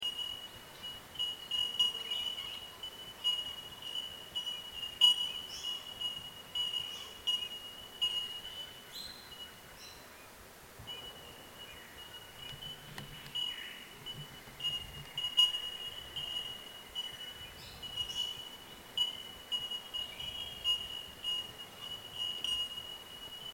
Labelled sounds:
Bell Miner (Manorina melanophrys)
- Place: Kenilworth, Sunshine Coast Regional, Queensland, Australia
- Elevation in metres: 140
- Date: 2021-04-15 13:00